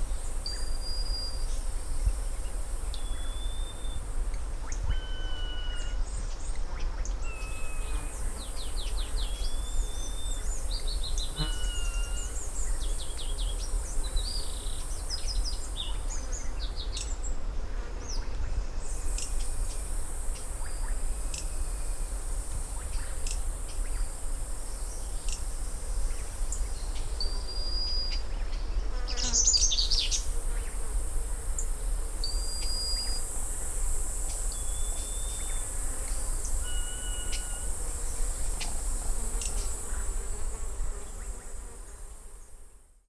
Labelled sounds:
Red-faced Crimsonwing (Cryptospiza reichenovii)
- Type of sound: song